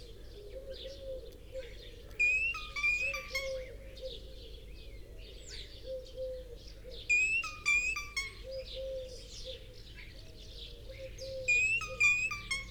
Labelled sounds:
Common Starling (Sturnus vulgaris)